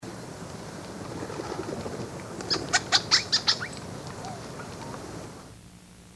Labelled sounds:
Giant Cowbird (Molothrus oryzivorus)
- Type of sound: call
- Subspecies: oryzivorus
- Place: Pichincha: Tandayapa ridge 3 km SSW Tandayapa, Ecuador
- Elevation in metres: 2250
- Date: 1997-12-28